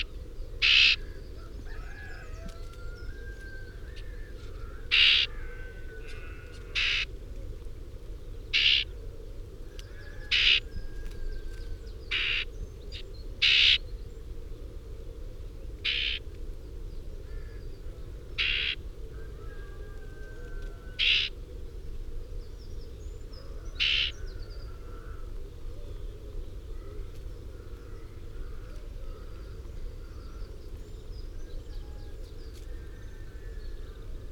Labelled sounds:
Common Whitethroat (Curruca communis)
- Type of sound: call